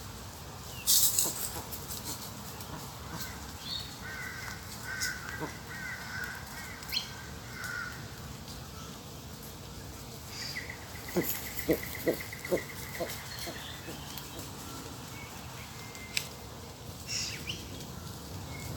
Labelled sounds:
Australian Brushturkey (Alectura lathami)
- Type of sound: call
- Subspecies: lathami
- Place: Aspley, Brisbane City, Queensland, Australia
- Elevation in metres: 30
- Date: 2021-04-03 07:27
- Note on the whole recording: calls made in consternation at close proximity of recordist